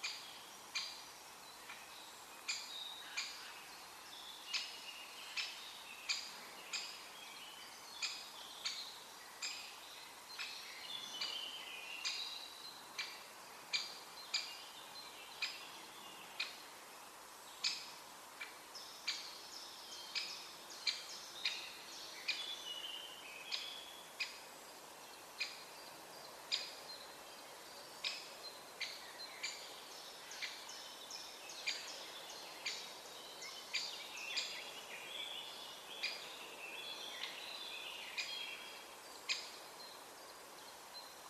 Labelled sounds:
Great Spotted Woodpecker (Dendrocopos major)
- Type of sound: call